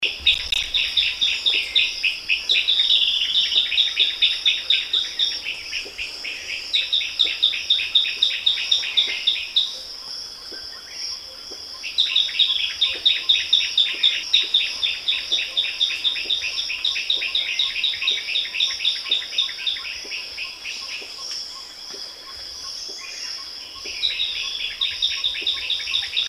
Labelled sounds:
Grey Apalis (Apalis cinerea)
- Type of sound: song
- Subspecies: sclateri
- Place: Mount Cameroon, Cameroon
- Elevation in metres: 1400
- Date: 2012-03-27
- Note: two birds moving through the canopy above us